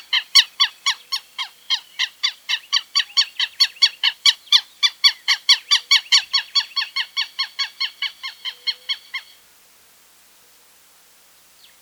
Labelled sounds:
Southern Lapwing (Vanellus chilensis)
- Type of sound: song